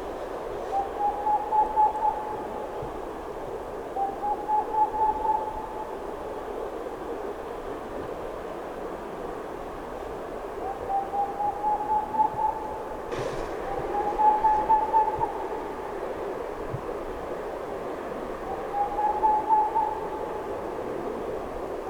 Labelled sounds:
Boreal Owl (Aegolius funereus)
- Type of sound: song